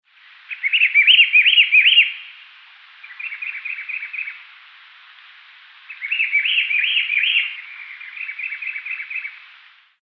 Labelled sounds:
Rufous-browed Peppershrike (Cyclarhis gujanensis)
- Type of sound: song
- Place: San Miguel, Isla Yacyretáa, Paraguay
- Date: 2001-08-25